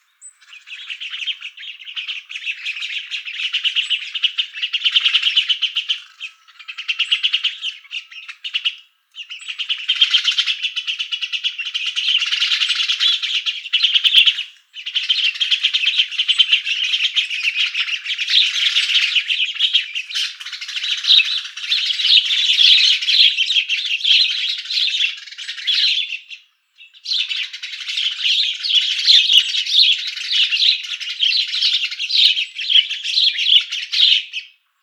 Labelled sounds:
Italian Sparrow (Passer italiae)
- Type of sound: call, roosting calls
- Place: Semproniano (near Rocchette di Fazio), Provincia di Grosseto, Toscana, Italy
- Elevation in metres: 460
- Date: 2016-02-20 17:30